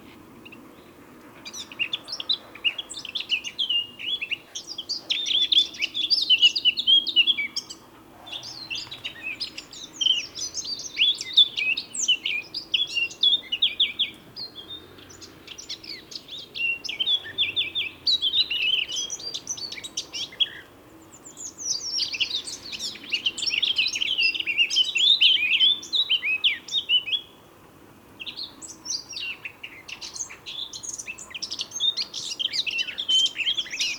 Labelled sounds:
Eurasian Blackcap (Sylvia atricapilla)